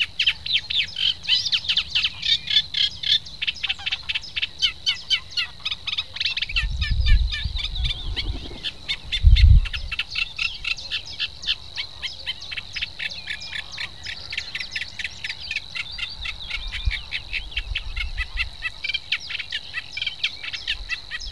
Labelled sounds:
Eurasian Reed Warbler (Acrocephalus scirpaceus)
- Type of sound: song